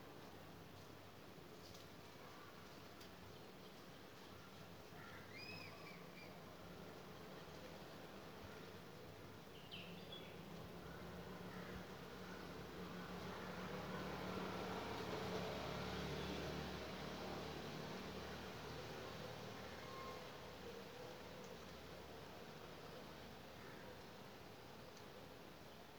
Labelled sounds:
Crested Serpent Eagle (Spilornis cheela)
- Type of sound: song